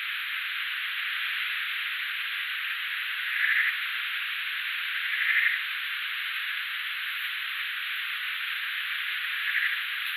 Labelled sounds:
Forest Batis (Batis mixta)
- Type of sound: call